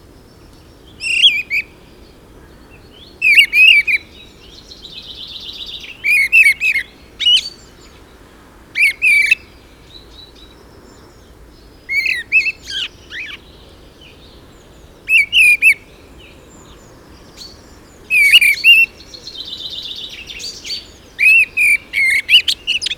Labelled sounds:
Mistle Thrush (Turdus viscivorus)
- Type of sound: song